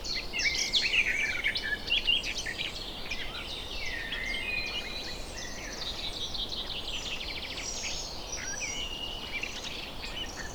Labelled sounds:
Garden Warbler (Sylvia borin)
- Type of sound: song